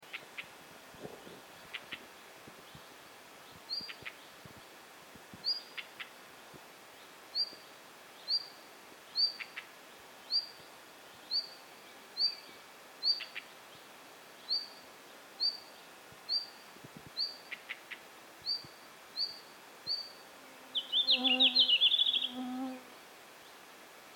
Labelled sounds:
Red-flanked Bluetail (Tarsiger cyanurus)
- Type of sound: alarm call, song
- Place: Jaurakkavaara, Pudasjärvi, Northern Ostrobothnia, Finland
- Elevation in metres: 300
- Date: 2015-06-08 07:00
- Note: Adult male in an old-growth norwegian spruce forest